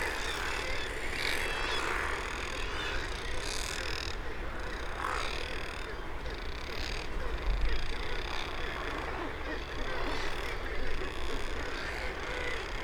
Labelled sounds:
Razorbill (Alca torda)
- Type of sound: call
- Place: Bempton, East Riding of Yorkshire, England, United Kingdom
- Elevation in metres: 60
- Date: 2016-04-10 06:10